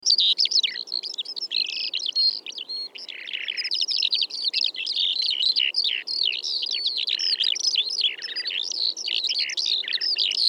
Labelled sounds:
Eurasian Skylark (Alauda arvensis)
- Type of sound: song
- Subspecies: arvensis
- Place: Prunay-sur-Essonne, Essonne, Île-de-France, France
- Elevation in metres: 110
- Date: 2016-03-11 11:00
- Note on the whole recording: Two birds close singing in flight, then just one